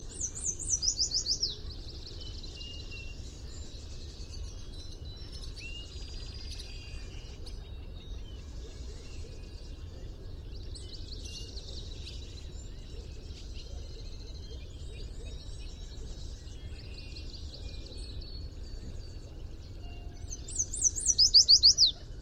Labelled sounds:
American Yellow Warbler (Setophaga aestiva)
- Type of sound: song
- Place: Ciénegas del Lerma, México, Mexico
- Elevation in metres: 2600
- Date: 2015-06-21 08:00
- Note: summer resident